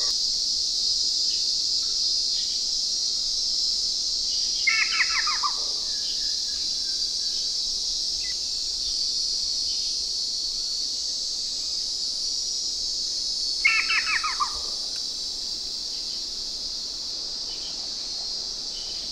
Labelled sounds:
Giant Coua (Coua gigas)
- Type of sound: song